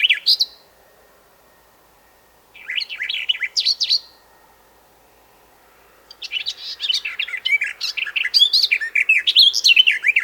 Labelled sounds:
Garden Warbler (Sylvia borin)
- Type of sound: song